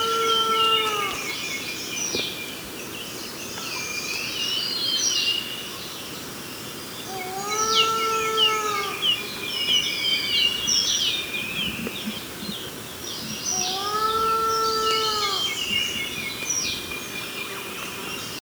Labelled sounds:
Blyth's Tragopan (Tragopan blythii)
- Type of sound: call